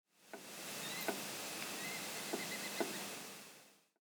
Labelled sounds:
Little Grebe (Tachybaptus ruficollis)
- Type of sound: nocturnal flight call
- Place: Cordes-sur-Ciel, Tarn, Occitanie, France
- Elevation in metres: 280
- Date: 2022-08-18 02:35